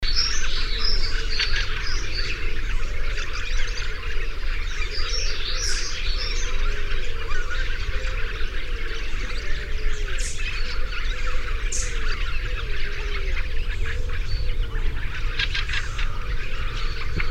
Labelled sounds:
Fieldfare (Turdus pilaris)
- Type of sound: call, flight call
- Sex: female, male
- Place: Ryedale District (near West Lutton), North Yorkshire, England, United Kingdom
- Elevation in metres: 100
- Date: 2008-04-08 06:30
- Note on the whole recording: Fieldfare flock soundscape ... parabolic ... no filtering